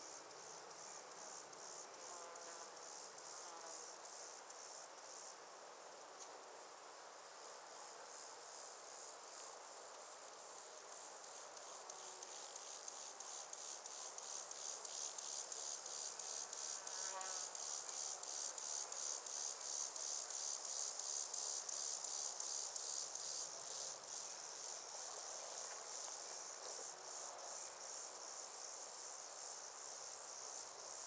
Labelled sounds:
Chorthippus mollis
- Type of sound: calling song